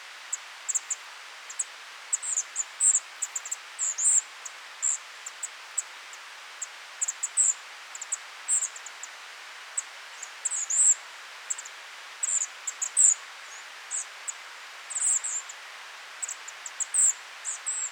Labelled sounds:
Madeira Firecrest (Regulus madeirensis)
- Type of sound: call